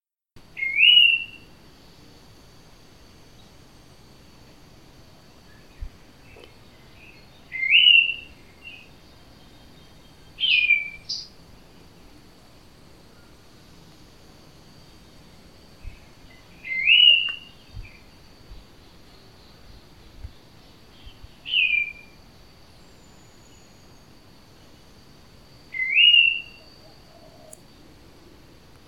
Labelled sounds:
Streaked Wren-Babbler (Gypsophila brevicaudata)
- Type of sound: call
- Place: Tambon Thung Kwao, Amphoe Mueang Pan, Chang Wat Lampang, Thailand
- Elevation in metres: 360
- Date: 2021-08-14 09:30